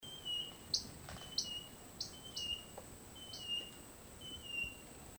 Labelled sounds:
Buff-rumped Warbler (Myiothlypis fulvicauda)
- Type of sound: call
- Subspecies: semicervina
- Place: 17km NW Pedro Vicente Maldonado, Pichincha, Ecuador
- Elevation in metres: 370
- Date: 1997-07-12 14:45